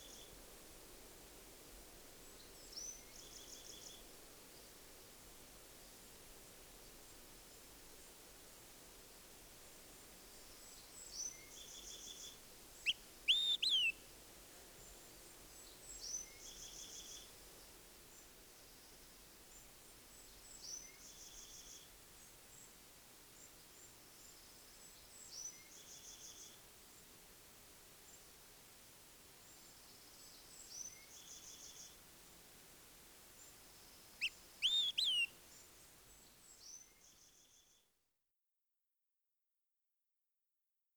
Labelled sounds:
Olive-sided Flycatcher (Contopus cooperi)
- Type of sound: song